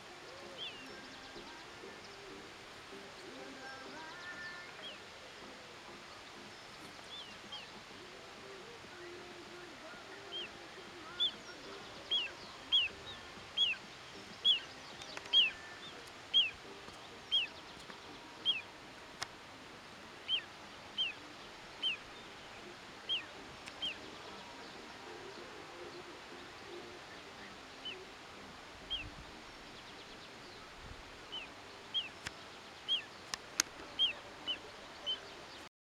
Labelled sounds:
Little Ringed Plover (Charadrius dubius)